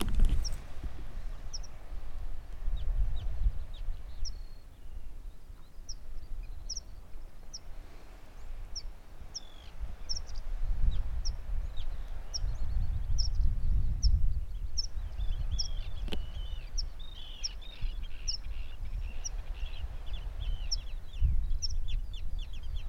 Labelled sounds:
Arctic Tern (Sterna paradisaea)
- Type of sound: call
- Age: adult
- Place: Rùm, Highland Council, Scotland, United Kingdom
- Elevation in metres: 0
- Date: 2021-06-30 12:26